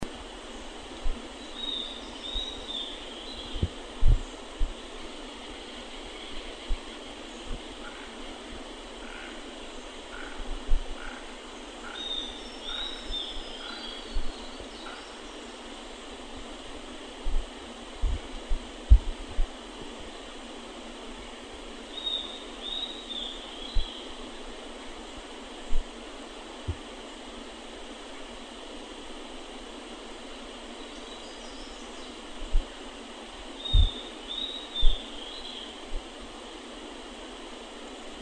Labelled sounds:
Southern Antpipit (Corythopis delalandi)
- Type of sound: song
- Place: Monte Alegre, Telêmaco Borba, Paraná, Brazil
- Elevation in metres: 850
- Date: 2011-07-21 06:30
- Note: FNJV 29590 - Casa da Floresta